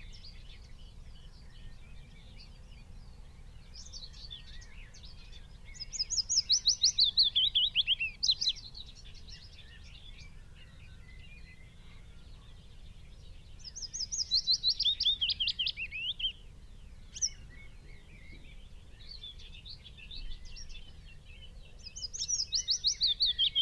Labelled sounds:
Willow Warbler (Phylloscopus trochilus)
- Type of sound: song